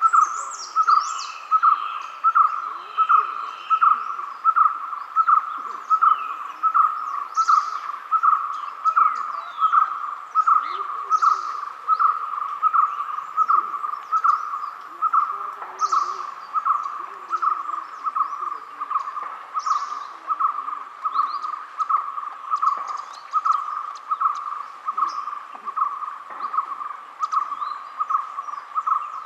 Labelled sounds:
White-cheeked Barbet (Psilopogon viridis)
- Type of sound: song